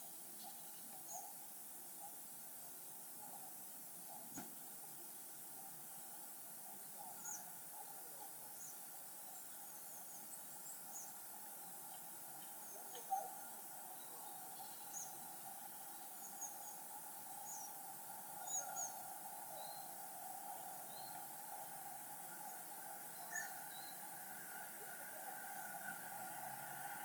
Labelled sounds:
Hawfinch (Coccothraustes coccothraustes)
- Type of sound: call